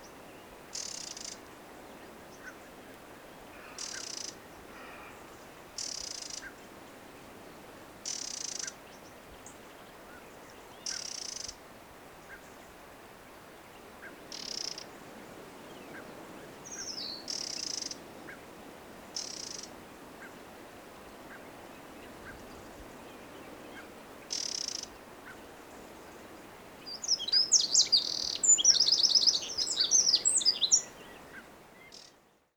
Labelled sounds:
Eurasian Wren (Troglodytes troglodytes)